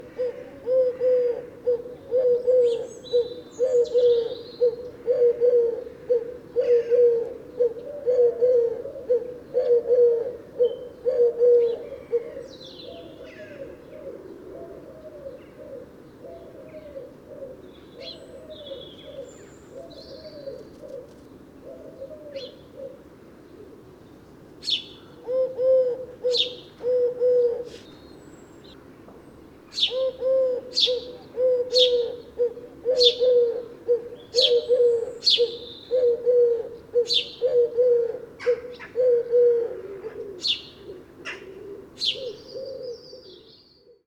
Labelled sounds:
Eurasian Collared Dove (Streptopelia decaocto)
- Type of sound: song
- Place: St. Ives, NV Cambridge, Cambridgeshire, United Kingdom
- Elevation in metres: 10
- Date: 2013-07-11 05:35